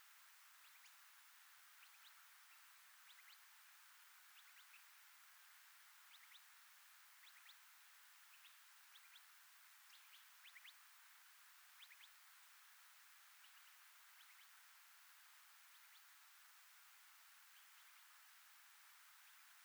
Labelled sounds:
Curve-billed Thrasher (Toxostoma curvirostre)